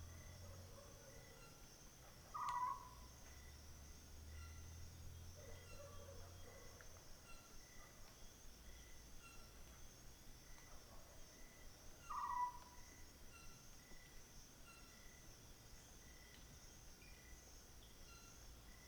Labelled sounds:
African Scops Owl (Otus senegalensis)
- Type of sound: song